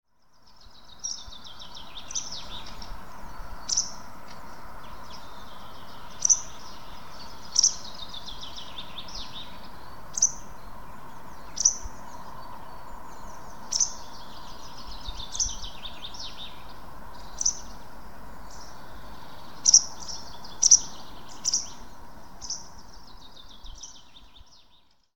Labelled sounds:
White Wagtail (Motacilla alba)
- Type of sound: song
- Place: Tolsa, Kirkkonummi, Uusimaa, Finland
- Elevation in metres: 30
- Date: 2014-04-19 08:29